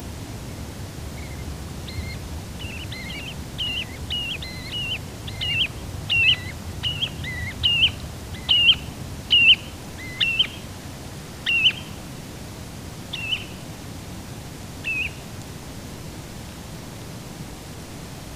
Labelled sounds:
Common Ringed Plover (Charadrius hiaticula)
- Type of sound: flock, nocturnal flight call
- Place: Ireland (near Ballyvoge), Cork, County Cork, Ireland
- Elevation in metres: 50
- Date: 2021-09-01 05:00